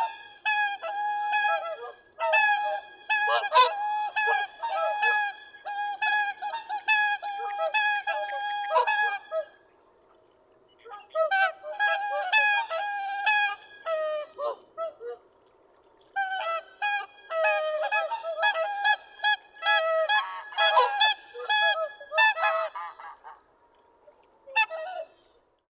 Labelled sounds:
Whooper Swan (Cygnus cygnus)